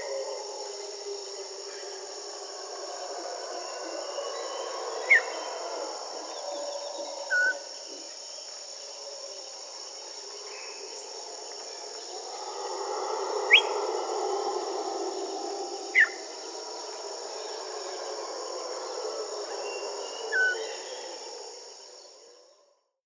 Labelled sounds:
Black-striped Sparrow (Arremonops conirostris)